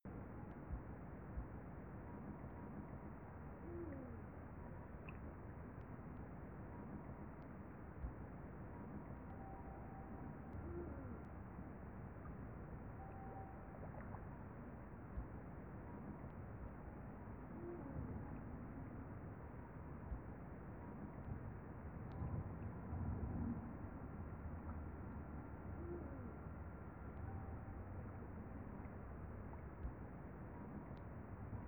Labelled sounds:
Eurasian Eagle-Owl (Bubo bubo)
- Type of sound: song
- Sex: male
- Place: Achaia, Western Greece, Peloponnisos Dytiki Ellada ke Ionio, Greece
- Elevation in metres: 70
- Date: 2017-08-05 04:21